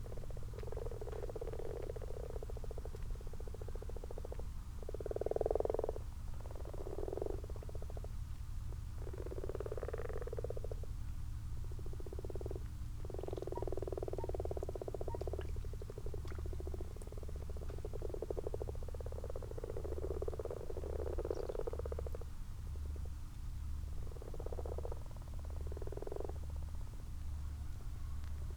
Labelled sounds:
Common Frog (Rana temporaria)
- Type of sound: advertisement call